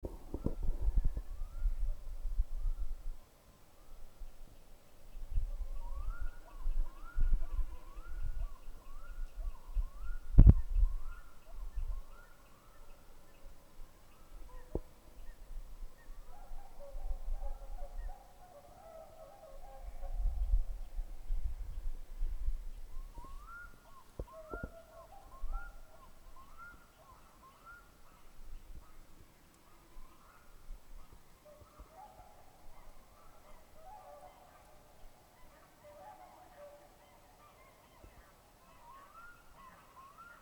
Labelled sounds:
Black-throated Loon (Gavia arctica)
- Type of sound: song
- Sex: male
- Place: Uppsala, Uppsala län, Sweden
- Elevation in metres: 10
- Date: 2020-04-29 21:45